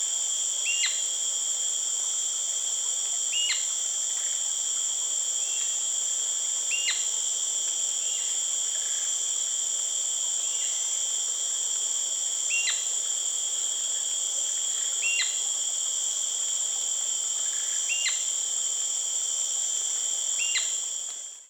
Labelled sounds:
Amazonian Royal Flycatcher (Onychorhynchus coronatus)
- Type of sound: call
- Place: Reserva Natural Palmarí, Rio Javarí, AM, Brazil
- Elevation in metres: 80
- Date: 2020-11-03 09:00